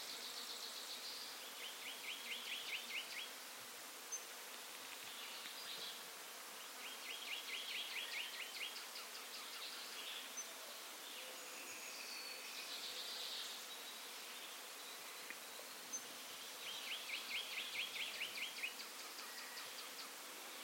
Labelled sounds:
Northern Cardinal (Cardinalis cardinalis)
- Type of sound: song